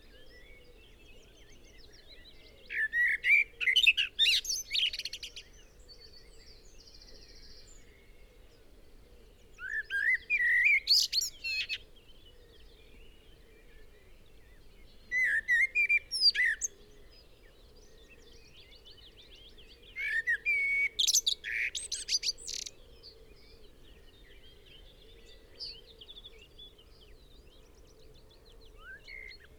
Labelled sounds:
Common Blackbird (Turdus merula)
- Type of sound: song
- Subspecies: merula
- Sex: male
- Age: adult
- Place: Ryedale District (near West Lutton), North Yorkshire, England, United Kingdom
- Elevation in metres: 100
- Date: 2022-05-07 06:36